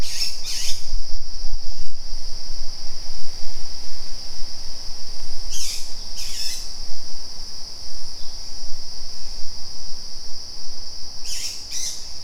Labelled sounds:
Streak-breasted Bulbul (Hypsipetes siquijorensis)
- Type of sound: call
- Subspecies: cinereiceps
- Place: Calatrava, Romblon, MIMAROPA, Philippines
- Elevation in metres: 380
- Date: 2024-02-15 08:30